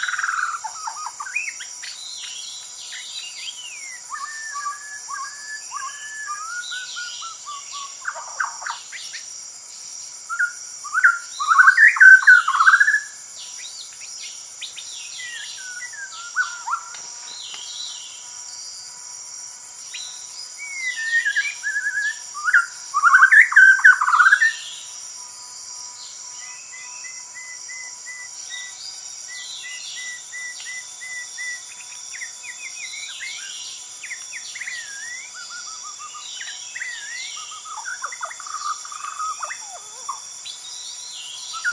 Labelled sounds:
White-crowned Shama (Copsychus stricklandii)
- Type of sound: song